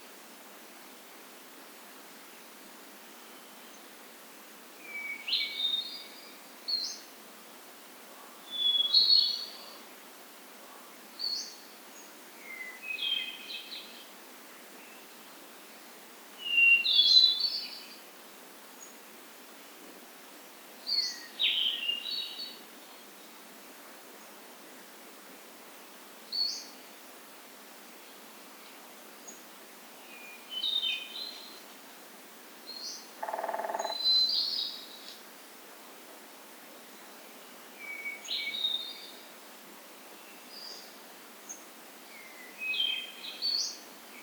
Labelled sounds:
Hermit Thrush (Catharus guttatus)
- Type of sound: song